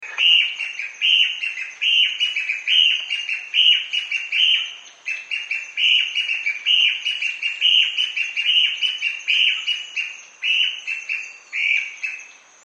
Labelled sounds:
White-breasted Mesite (Mesitornis variegatus)
- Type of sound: call
- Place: Ampijoroa Station, Ankarafonsika NP, Mahajanga Prov., Madagascar
- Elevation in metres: 120
- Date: 2010-11-22 5:55